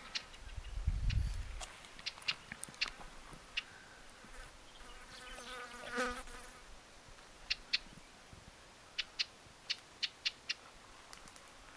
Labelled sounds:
Pririt Batis (Batis pririt)
- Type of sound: call
- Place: Bankfontein farm along Berg river, Luckhof, Free State, South Africa
- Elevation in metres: 1200
- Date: 2018-05-10 13:00